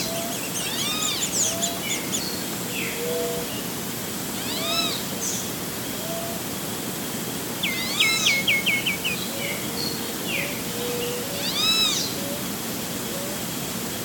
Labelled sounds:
White-winged Becard (Pachyramphus polychopterus)